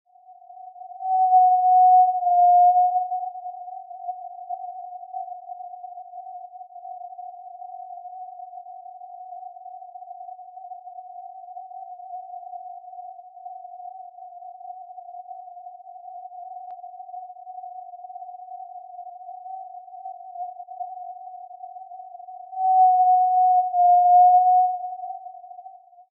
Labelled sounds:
Slaty-breasted Tinamou (Crypturellus boucardi)
- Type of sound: call
- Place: Lacandon, Chiapas, Mexico
- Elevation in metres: 300
- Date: 2003-05-08